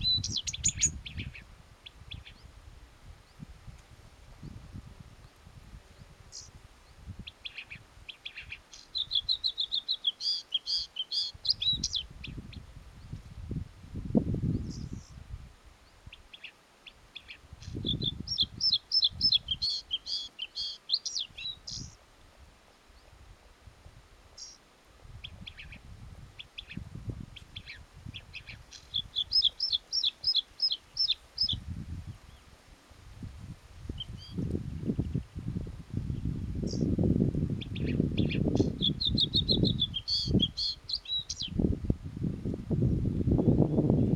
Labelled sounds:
Bluethroat (Luscinia svecica)